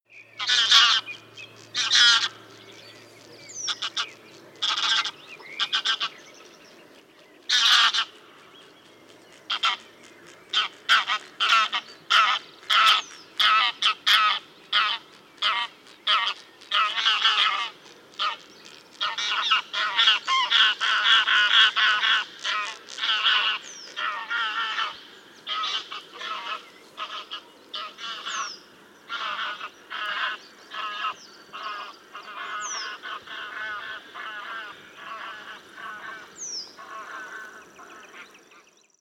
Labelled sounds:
Greylag Goose (Anser anser)
- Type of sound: flight call
- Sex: male
- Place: Scherpenheuvel-Zichem, Vlaams-Brabant, Vlaanderen, Belgium
- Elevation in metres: 10
- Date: 2021-04-20 20:35